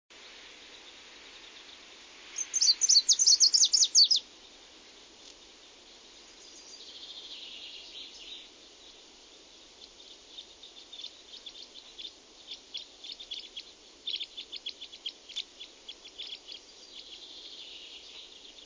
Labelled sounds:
Greenish Warbler (Phylloscopus trochiloides)
- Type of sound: song
- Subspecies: viridanus
- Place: Batteriskoven, Skagen, Frederikshavn Municipality, North Denmark Region, Denmark
- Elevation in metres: 0
- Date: 2003-06-03 09:30
- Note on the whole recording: Influenced by military radar zipps